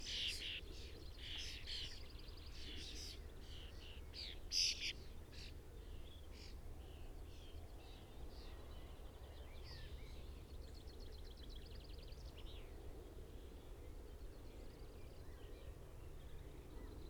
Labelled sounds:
Common Starling (Sturnus vulgaris)
- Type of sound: call
- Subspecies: vulgaris
- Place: Ryedale Disrict, (near Helperthorpe), North Yorkshire, England, United Kingdom
- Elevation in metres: 80
- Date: 2021-06-01 08:00